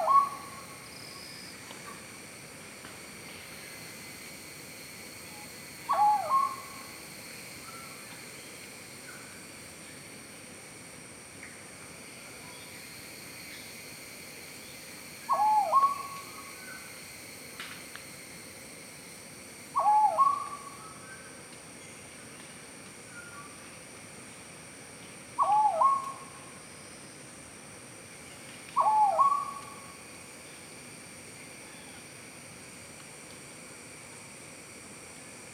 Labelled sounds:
New Guinea Friarbird (Philemon novaeguineae)
- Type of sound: song